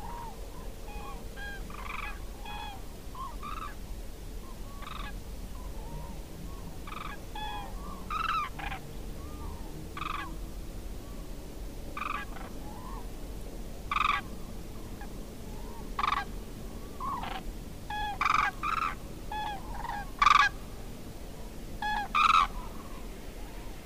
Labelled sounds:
Common Crane (Grus grus)
- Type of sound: flight call